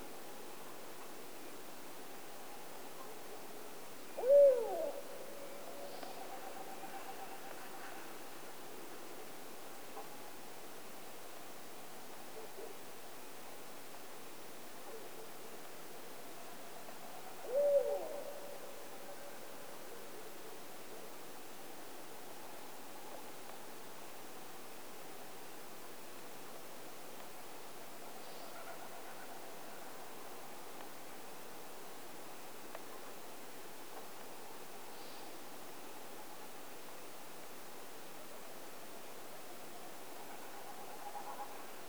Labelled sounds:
Barred Owl (Strix varia)
- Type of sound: alarm call